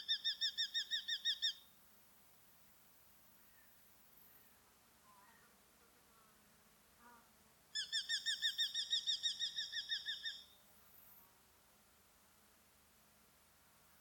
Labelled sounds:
Eurasian Hobby (Falco subbuteo)